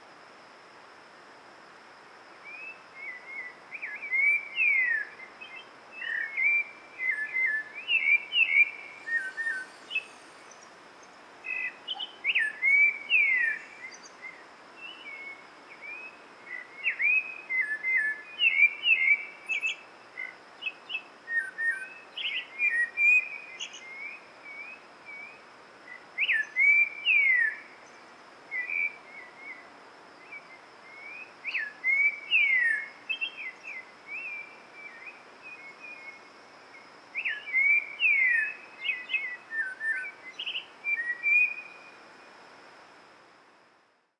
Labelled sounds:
Rufous-bellied Thrush (Turdus rufiventris)